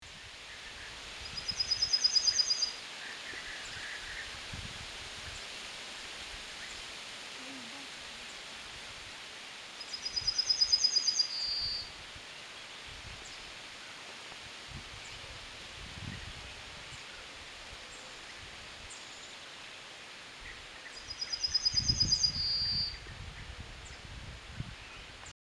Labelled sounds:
Yellowhammer (Emberiza citrinella)
- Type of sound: song
- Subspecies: citrinella
- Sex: male
- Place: Toky, Pidvolochys'kyi district, Ternopil's'ka oblast, Ukraine
- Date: 2016-06-05 18:58